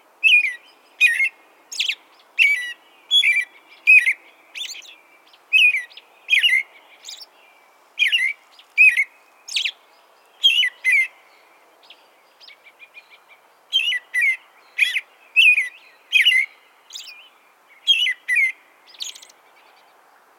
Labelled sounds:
American Robin (Turdus migratorius)
- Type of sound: song